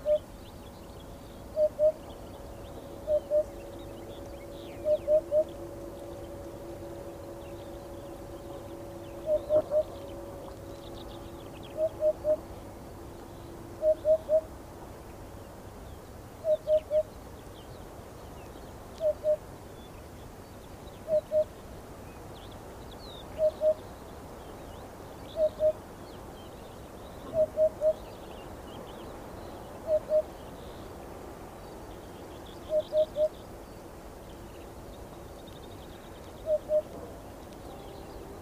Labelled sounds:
Eurasian Hoopoe (Upupa epops)
- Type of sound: song